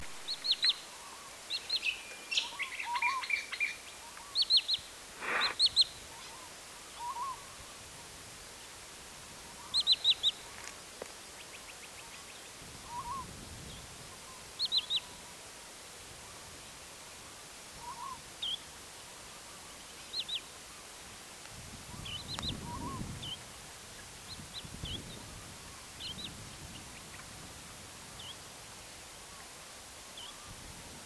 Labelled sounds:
Wood Sandpiper (Tringa glareola)
- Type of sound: call
- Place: Olio River, Kupang Bay, West Timor, Indonesia
- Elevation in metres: 8
- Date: 2012-08-15 07:00